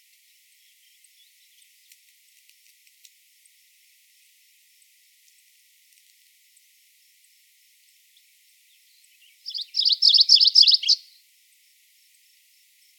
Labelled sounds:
MacGillivray's Warbler (Geothlypis tolmiei)
- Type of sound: song